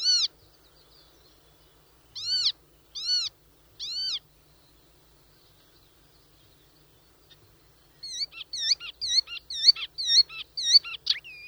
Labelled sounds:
Icterine Warbler (Hippolais icterina)
- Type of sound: song